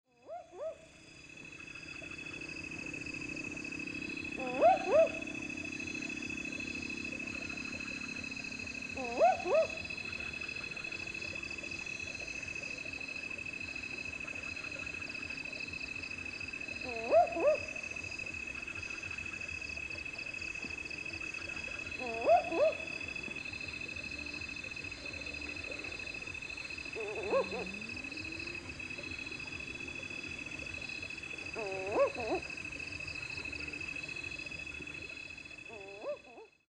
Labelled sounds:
Barking Owl (Ninox connivens)
- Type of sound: song
- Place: Lolobata National Park, Binagara Halmahera, Indonesia
- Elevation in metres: 190
- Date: 2015-01-03 21:48